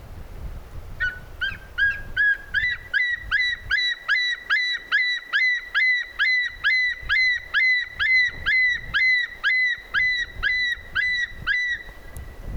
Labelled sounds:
Martial Eagle (Polemaetus bellicosus)
- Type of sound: begging call
- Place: Mara North Conservancy, Kenya
- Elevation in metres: 1700
- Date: 2018-12-03 09:00
- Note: A recently fledged juvenile Martial Eagle begging to an adult flying over the nest